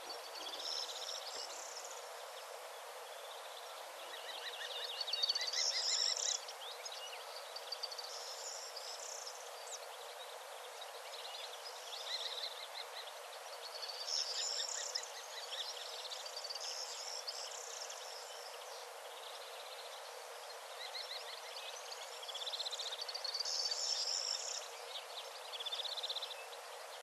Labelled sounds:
Common Kestrel (Falco tinnunculus)
- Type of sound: flight call